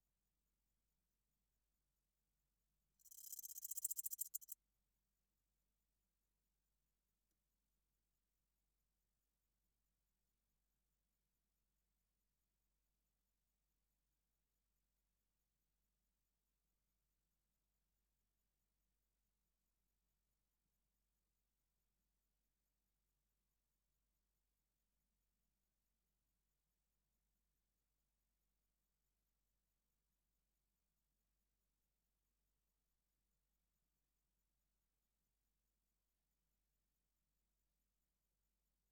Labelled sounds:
Pholidoptera littoralis
- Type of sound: calling song
- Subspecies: similis
- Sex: male
- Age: adult
- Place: Vrancea, Lepsa, Bodescu forest clearing, 2012-09-14 loc.2, Romania
- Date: 2012-09-15 15:07
- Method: studio recording
- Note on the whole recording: Same animal as RO12-hi: 41,42